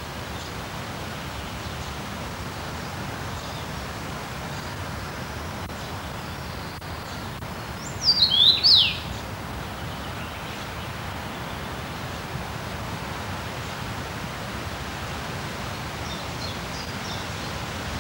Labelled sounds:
Common Rosefinch (Carpodacus erythrinus)
- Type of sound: song